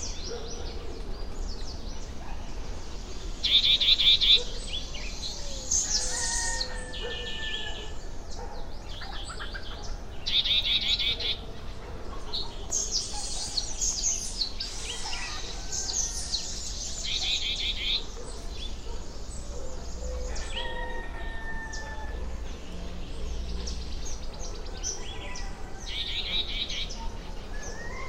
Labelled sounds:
San Andres Vireo (Vireo caribaeus)
- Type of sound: song